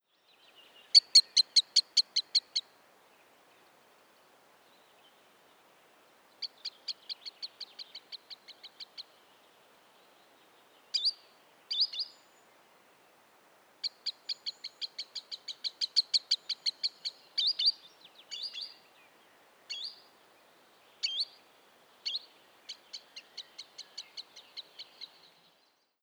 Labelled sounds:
Green Sandpiper (Tringa ochropus)
- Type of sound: alarm call, call
- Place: Aesoo, Tori Parish, Pärnu County, Estonia
- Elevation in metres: 40
- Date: 2022-05-23 09:00
- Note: Same as XC740330. hpf